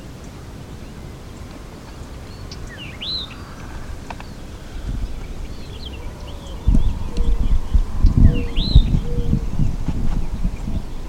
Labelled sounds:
White-eyed Vireo (Vireo griseus)
- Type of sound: song